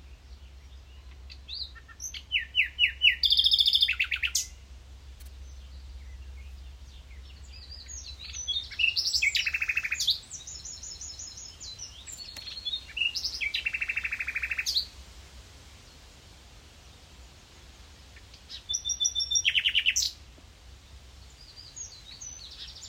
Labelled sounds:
Common Nightingale (Luscinia megarhynchos)
- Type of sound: song